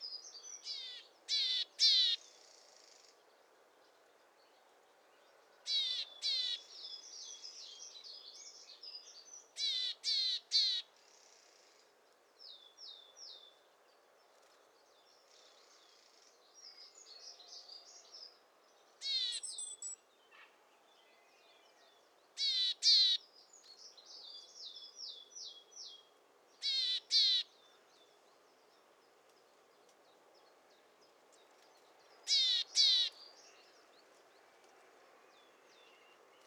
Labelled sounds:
Willow Tit (Poecile montanus)
- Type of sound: call
- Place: Grande-Rivière Château, Jura, Bourgogne-Franche-Comté, France
- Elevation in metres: 900
- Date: 2021-04-02 07:30